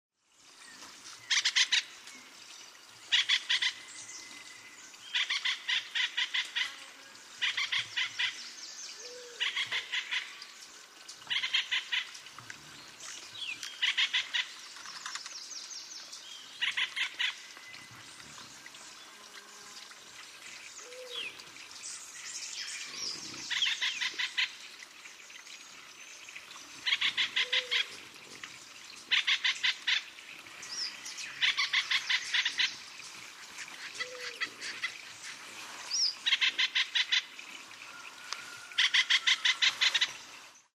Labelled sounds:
Acorn Woodpecker (Melanerpes formicivorus)
- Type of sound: call
- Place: Piedra del Amor, Huila, Colombia
- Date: 2021-11-15 08:00